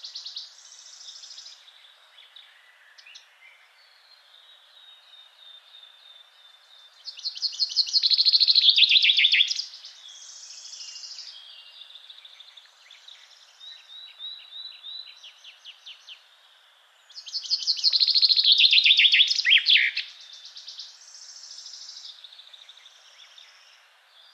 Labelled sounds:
Common Chaffinch (Fringilla coelebs)
- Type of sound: song